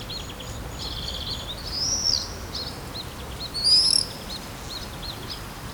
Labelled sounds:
Common Swift (Apus apus)
- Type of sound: flight call
- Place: Mata Nacional das Dunas de Vila Real de Santo António (near Vila Real de Santo António), Vila Real de Santo António, Faro, Portugal
- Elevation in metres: 0
- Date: 2019-06-28 11:39